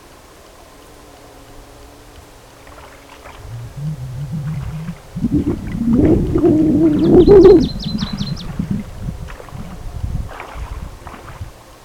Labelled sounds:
Dusky Warbler (Phylloscopus fuscatus)
- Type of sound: song